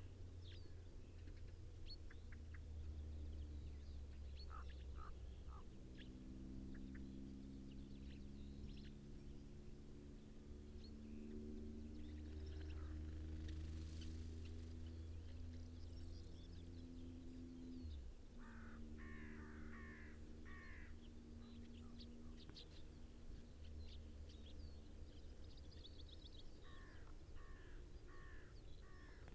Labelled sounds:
Northern Raven (Corvus corax)